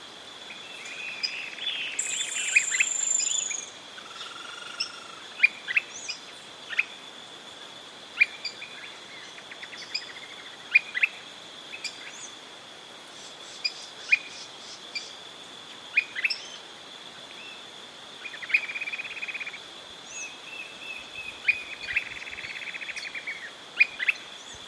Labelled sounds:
Brown-crested Flycatcher (Myiarchus tyrannulus)
- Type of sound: call
- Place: Belo Vale, Minas Gerais, Brazil
- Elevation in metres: 800
- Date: 2013-04-24 16:00